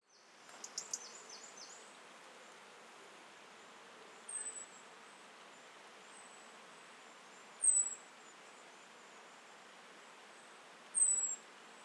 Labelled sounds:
European Robin (Erithacus rubecula)
- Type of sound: alarm call
- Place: Le Bousquet, Aude, Occitanie, France
- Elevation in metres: 1600
- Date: 2021-07-11 10:40